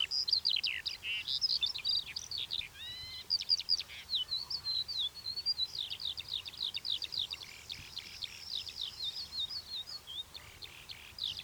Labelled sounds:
Eurasian Skylark (Alauda arvensis)
- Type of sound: song